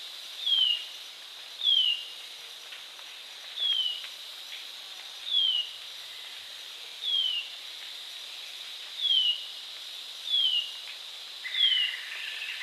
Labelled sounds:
Alagoas Antwren (Myrmotherula snowi)
- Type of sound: song